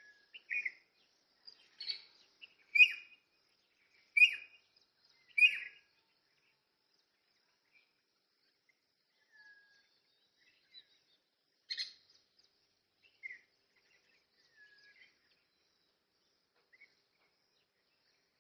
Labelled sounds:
Jacobin Cuckoo (Clamator jacobinus)
- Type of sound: song